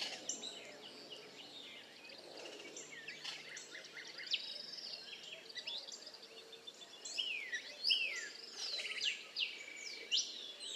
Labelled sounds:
Yellow-billed Cuckoo (Coccyzus americanus)
- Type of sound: call